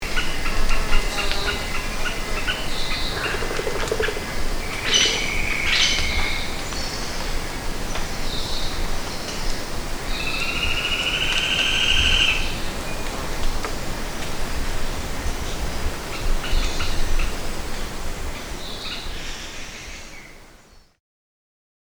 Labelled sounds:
Orange-backed Woodpecker (Reinwardtipicus validus)
- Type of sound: song
- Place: Mount Kinabalu, Sabah, Borneo, Malaysia
- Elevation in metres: 1700